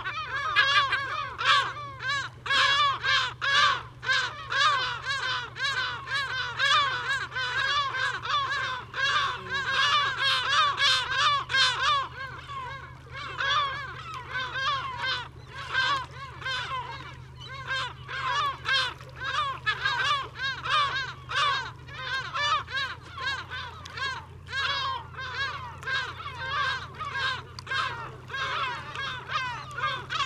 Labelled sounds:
Lesser Black-backed Gull (Larus fuscus)